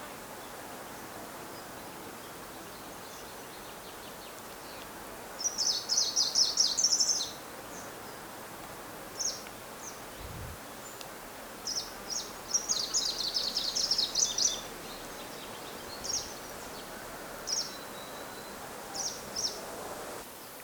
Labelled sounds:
Greenish Warbler (Phylloscopus trochiloides)